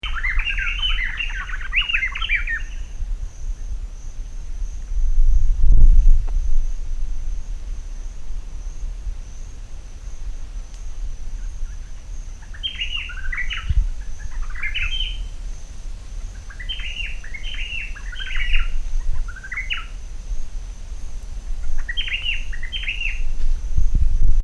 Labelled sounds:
Mangrove Honeyeater (Gavicalis fasciogularis)
- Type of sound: song
- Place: Bowling Green National Park, QLD, Australia
- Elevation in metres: 3
- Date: 2010-10-28 9:00
- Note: Believe this is given as a duet (antiphonal?)